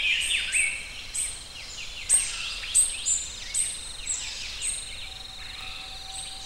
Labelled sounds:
Grey-headed Tanager (Eucometis penicillata)
- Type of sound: call
- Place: Bonampak, Chiapas, Mexico
- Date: 2003-04-11 11:00
- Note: ID certainty 100%. (Archiv. tape 164 side A track 41 seq. B)